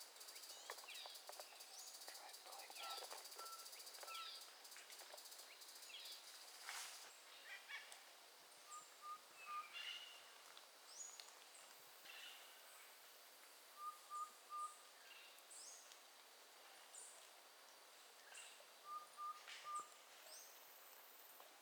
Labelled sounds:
Subtropical Pygmy Owl (Glaucidium parkeri)
- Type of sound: song